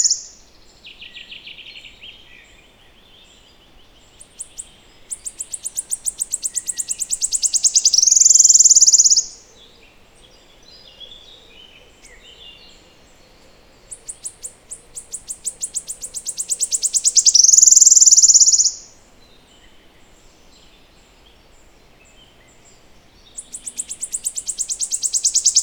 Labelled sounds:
Wood Warbler (Phylloscopus sibilatrix)
- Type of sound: song